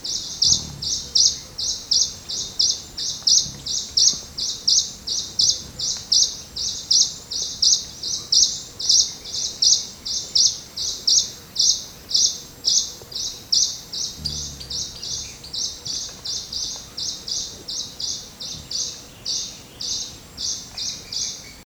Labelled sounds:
Long-billed Hermit (Phaethornis longirostris)
- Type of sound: song